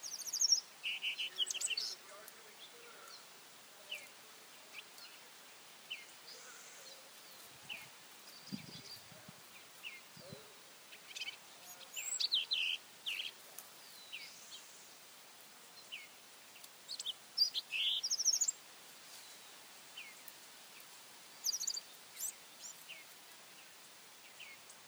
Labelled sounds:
Bewick's Wren (Thryomanes bewickii)